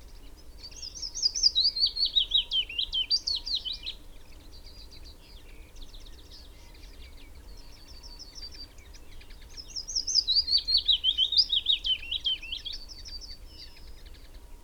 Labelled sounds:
Willow Warbler (Phylloscopus trochilus)
- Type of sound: song